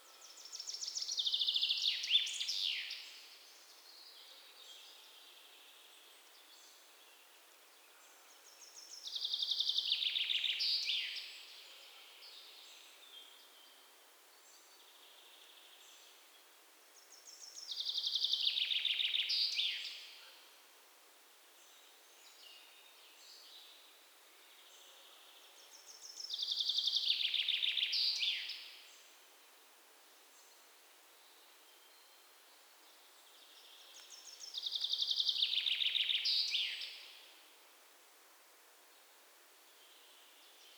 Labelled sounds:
Common Chaffinch (Fringilla coelebs)
- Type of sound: song